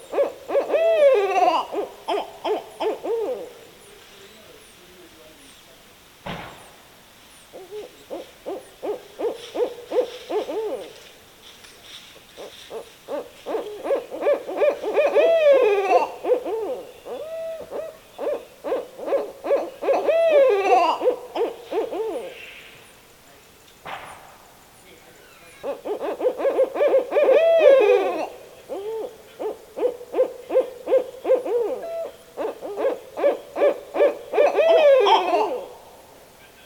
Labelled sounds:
Barred Owl (Strix varia)